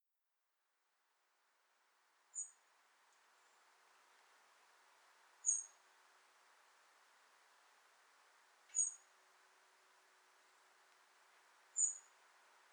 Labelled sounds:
European Robin (Erithacus rubecula)
- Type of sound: call
- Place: Arnhem, Arnhem, Gelderland, Netherlands
- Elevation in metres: 10
- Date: 2017-10-10 07:23